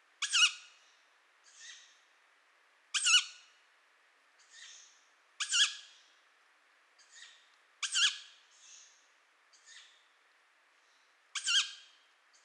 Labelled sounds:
Tawny Owl (Strix aluco)
- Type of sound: begging call